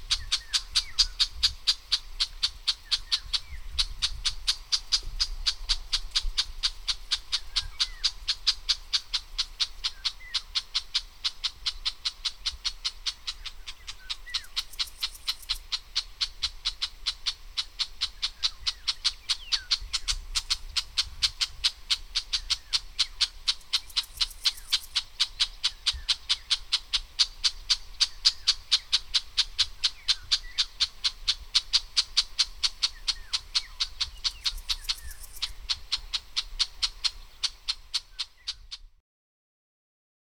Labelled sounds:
Red-backed Shrike (Lanius collurio)
- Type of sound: alarm call